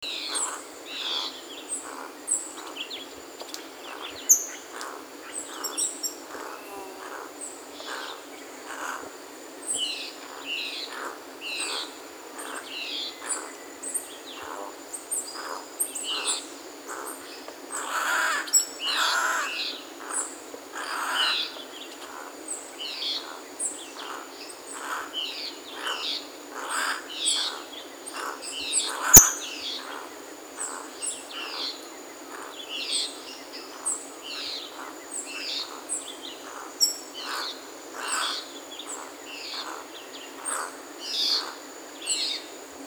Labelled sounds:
Spot-billed Toucanet (Selenidera maculirostris)
- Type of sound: call, song
- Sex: male
- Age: adult
- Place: Porto Seguro, Bahia, Brazil
- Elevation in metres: 80
- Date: 2019-10-05 06:00
- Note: FCF 2790